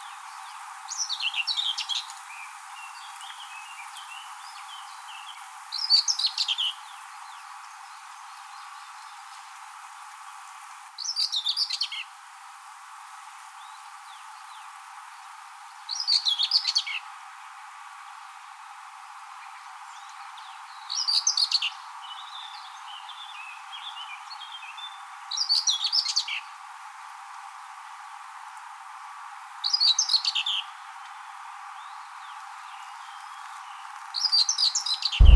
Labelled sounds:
Common Whitethroat (Curruca communis)
- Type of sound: song